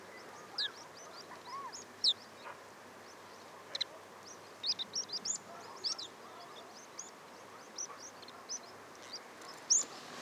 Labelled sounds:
Lapland Longspur (Calcarius lapponicus)
- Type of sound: call, flight call
- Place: Marck, Pas-de-Calais, Hauts-de-France, France
- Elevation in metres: 0
- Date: 2020-10-03 14:00